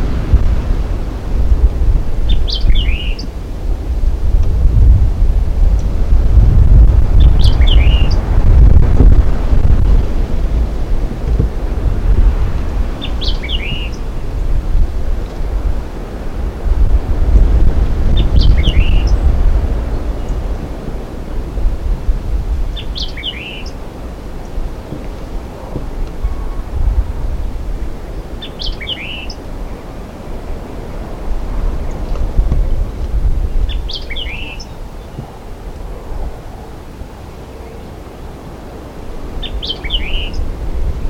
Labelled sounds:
White-eyed Vireo (Vireo griseus)
- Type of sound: song